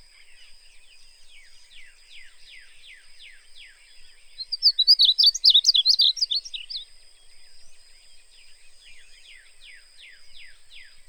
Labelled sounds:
Painted Bunting (Passerina ciris)
- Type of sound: song